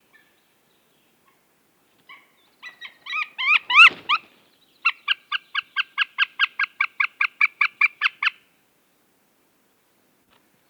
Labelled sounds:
Northern Goshawk (Accipiter gentilis)
- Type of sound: call
- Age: adult
- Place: Kielder Forest, Northumberland, England, United Kingdom
- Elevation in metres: 200
- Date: 1990-04-07 08:00
- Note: rapid kekking, adult flies onto nest; very close, under licence